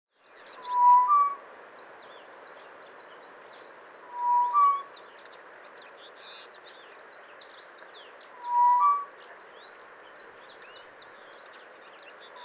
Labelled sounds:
Ethiopian Boubou (Laniarius aethiopicus)
- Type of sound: song
- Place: Melka Ghebdu, Ethiopia
- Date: 2015-12-03 10:00